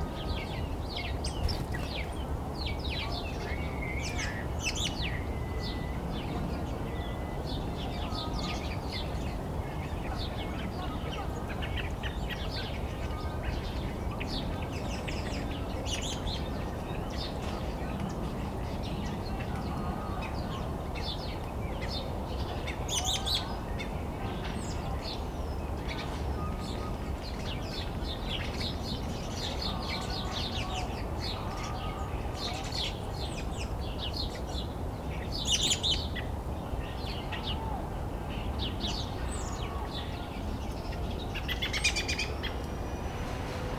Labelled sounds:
American Robin (Turdus migratorius)
- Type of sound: call